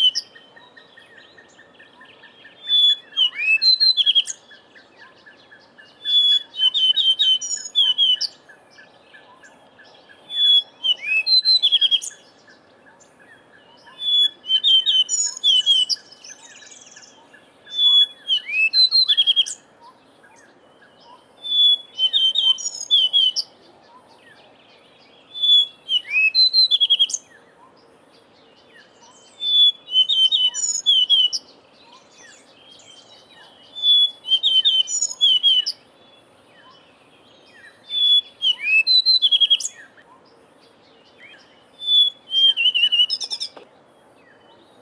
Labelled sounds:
Brown Scrub Robin (Cercotrichas signata)
- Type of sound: song